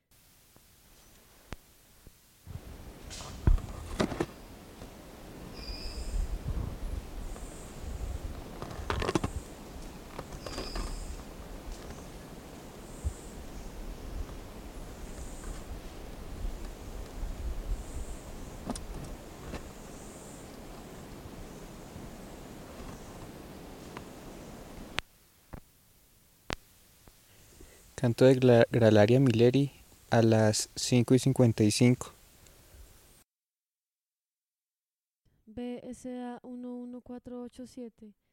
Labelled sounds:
Brown-banded Antpitta (Grallaria milleri)
- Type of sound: call
- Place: Reserva Hidrográfica, Forestal, y Parque Ecológico Río Blanco, El Desquite - La Navarra, Manizales, Caldas, Colombia
- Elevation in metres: 2700
- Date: 2001-07-15